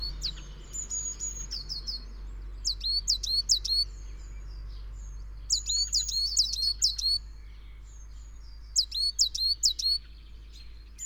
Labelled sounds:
Coal Tit (Periparus ater)
- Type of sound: song
- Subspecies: britannicus
- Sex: male
- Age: adult
- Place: Ryedale District (near Helperthorpe), North Yorkshire, England, United Kingdom
- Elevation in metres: 80
- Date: 2020-04-09 06:57
- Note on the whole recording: Coal tit song ... dpa 4060s in parabolic to MixPre3 ... not filtered ... background noise